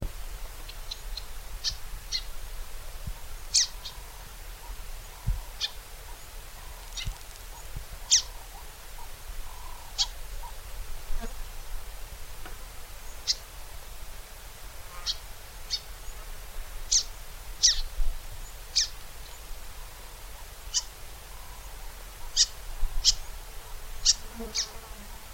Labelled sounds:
Pearl-breasted Swallow (Hirundo dimidiata)
- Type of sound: call
- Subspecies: dimidiata
- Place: Brits, Bojanala, North West, South Africa
- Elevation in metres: 1000
- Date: 2016-04-27 10:00